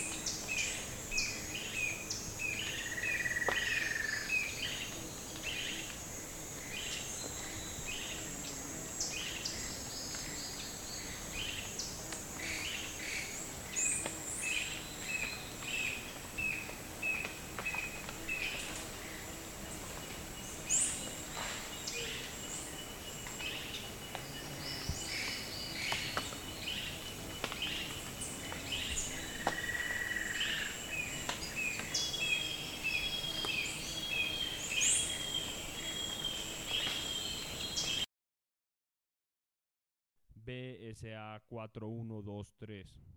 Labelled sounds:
Yellow-throated Antwren (Myrmotherula ambigua)